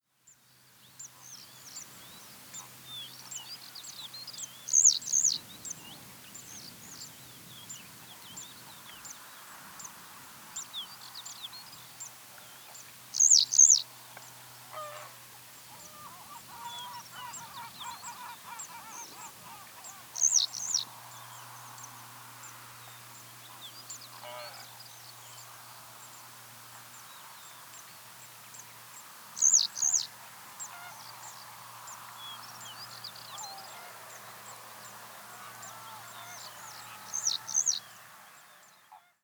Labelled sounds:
Western Yellow Wagtail (Motacilla flava)
- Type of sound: song
- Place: Saintes-Maries-de-la-Mer, Bouches-du-Rhône, Provence-Alpes-Côte d'Azur, France
- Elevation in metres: 0
- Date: 2020-06-03 09:00